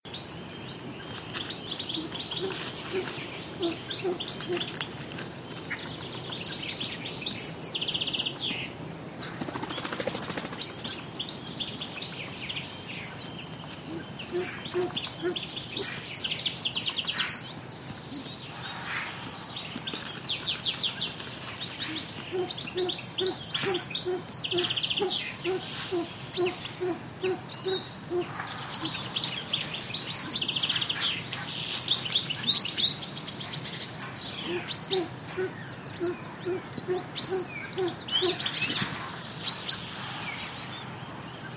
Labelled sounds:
Common Pheasant (Phasianus colchicus)
- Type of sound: call, "conversation call"
- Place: Botarbo, Tierp Municipality, Uppsala län, Sweden
- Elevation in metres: 60
- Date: 2022-04-01 09:00